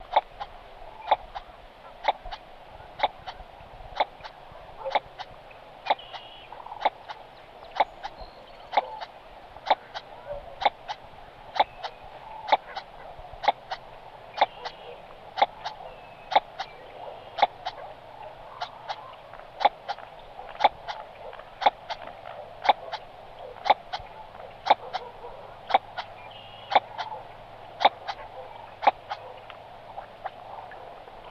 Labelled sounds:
Northern Shoveler (Spatula clypeata)
- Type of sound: call
- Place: Whitewater Draw NWR, AZ, United States
- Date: 2007-02-18 07:00
- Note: ID certainty 100%. (Archiv. tape 500 side A track 315 seq. A)